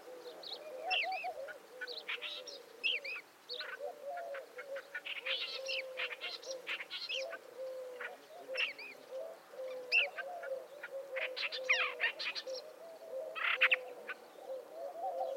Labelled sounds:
Basra Reed Warbler (Acrocephalus griseldis)
- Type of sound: song